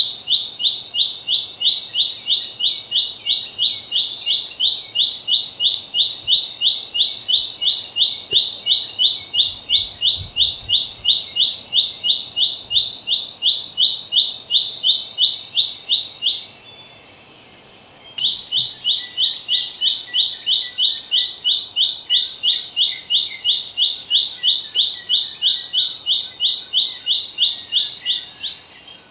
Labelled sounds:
Little Spiderhunter (Arachnothera longirostra)
- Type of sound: song
- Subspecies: cinireicollis
- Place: Peninsular Malaysia, Negeri Perak, Malaysia
- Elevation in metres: 120
- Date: 2022-05-02 08:30